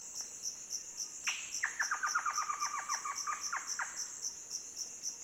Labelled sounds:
Western Nicator (Nicator chloris)
- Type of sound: call
- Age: adult
- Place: Parc National du Banco, Ivory Coast
- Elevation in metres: 30
- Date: 2016-12-19 10:30